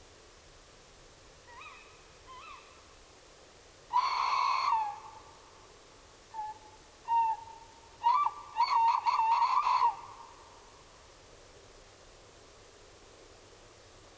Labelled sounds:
Tawny Owl (Strix aluco)
- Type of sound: duet
- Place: Tjele, Viborg Municipality, Central Denmark Region, Denmark
- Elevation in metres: 10
- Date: 2022-09-23 01:00